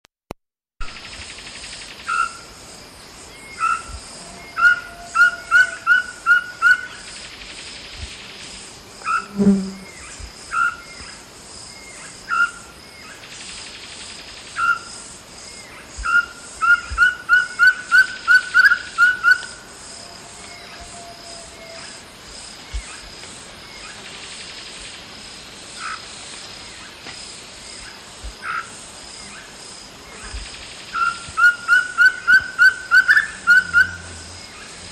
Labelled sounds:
Wing-barred Piprites (Piprites chloris)
- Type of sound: song
- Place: Cocha Cashu, Madre de Dios, Peru
- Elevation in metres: 250
- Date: 2003-09-12
- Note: response to playback. It's not clear to me if the subspecies should be tschudii or boliviana. The distribution of tschudii according to IOC only extends to "C Peru" whereas Cocha Cashu is further south. I suspect that this should therefore be boliviana but this needs confirmation